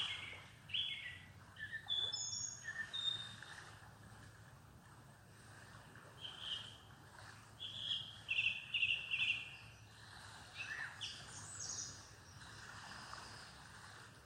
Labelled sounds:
Song Thrush (Turdus philomelos)
- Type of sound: song